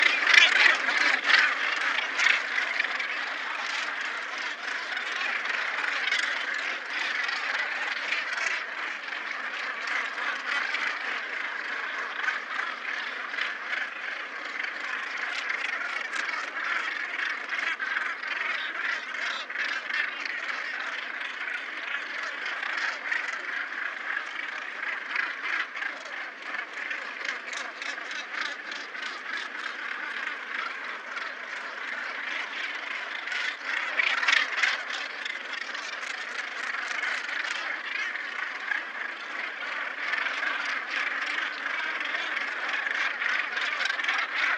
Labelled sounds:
Northern Gannet (Morus bassanus)
- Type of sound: call
- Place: Great Saltee Island, Wexford, County Wexford, Ireland
- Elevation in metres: 20
- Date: 2022-07-10 11:00